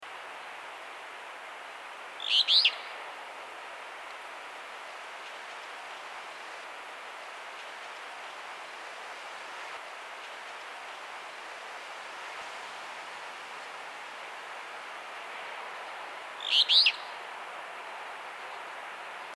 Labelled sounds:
Alder Flycatcher (Empidonax alnorum)
- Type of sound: song
- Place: Potter's Marsh, Anchorage, Alaska, United States
- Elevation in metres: 0
- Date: 2015-06-04 16:01
- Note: Same bird as XC354824, XC354825